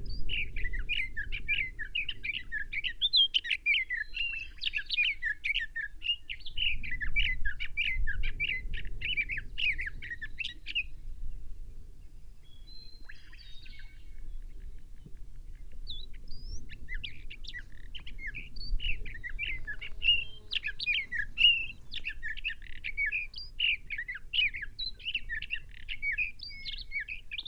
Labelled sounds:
Sage Thrasher (Oreoscoptes montanus)
- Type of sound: song